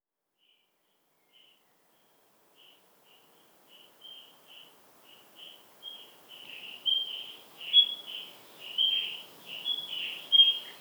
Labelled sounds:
Olive Sunbird (Cyanomitra olivacea)
- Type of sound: song
- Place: Gola Rainforest NP, Sierra Leone
- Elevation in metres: 280
- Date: 2023-02-03 17:35